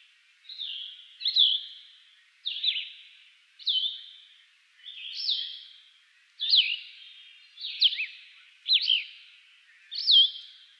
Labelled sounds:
Cassin's Vireo (Vireo cassinii)
- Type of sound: song